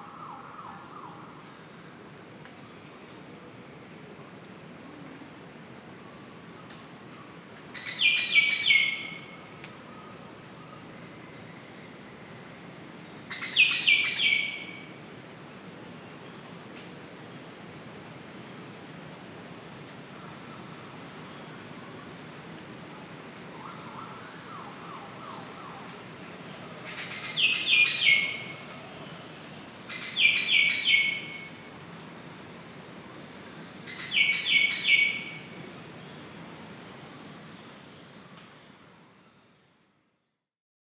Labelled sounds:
Spangled Drongo (Dicrurus bracteatus)
- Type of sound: call